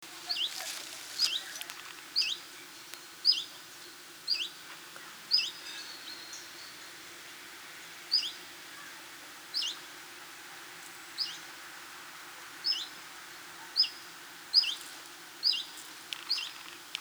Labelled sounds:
Common Chiffchaff (Phylloscopus collybita)
- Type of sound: call
- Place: Hel, Powiat pucki, pomorskie, Poland
- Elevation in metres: 0
- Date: 2019-10-13 13:00